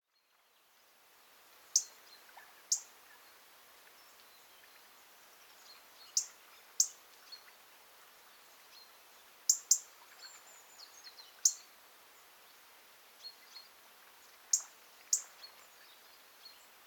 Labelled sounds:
European Robin (Erithacus rubecula)
- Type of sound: call
- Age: adult
- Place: Valle del Guadiato (near Villaviciosa de Córdoba), Córdoba, Andalucía, Spain
- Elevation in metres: 320
- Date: 2023-11-21
- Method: in the hand